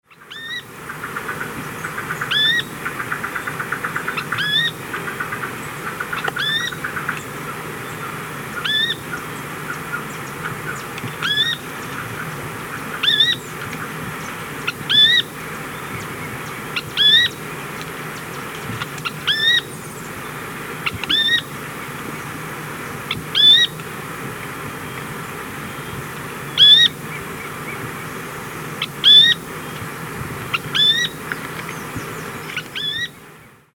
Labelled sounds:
Rufous Spinetail (Synallaxis unirufa)
- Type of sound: song
- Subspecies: unirufa
- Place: Napo: pass of Cord. de los Guacamayos, Ecuador
- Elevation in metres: 2300
- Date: 1995-11-25 06:20